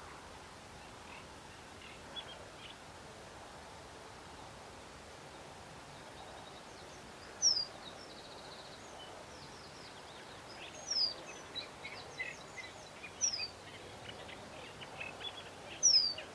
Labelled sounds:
Eurasian Penduline Tit (Remiz pendulinus)
- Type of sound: call